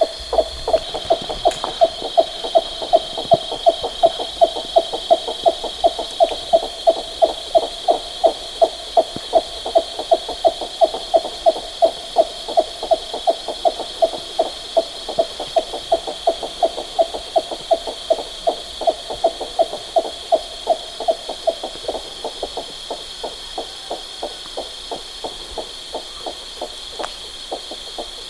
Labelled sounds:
Sumba Boobook (Ninox rudolfi)
- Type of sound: song